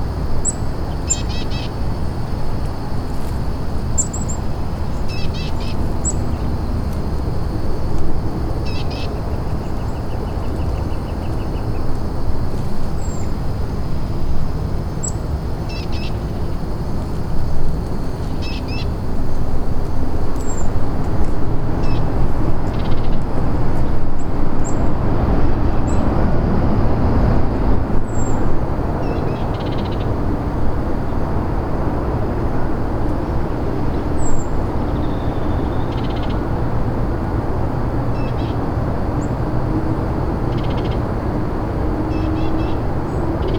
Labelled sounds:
Black-capped Chickadee (Poecile atricapillus)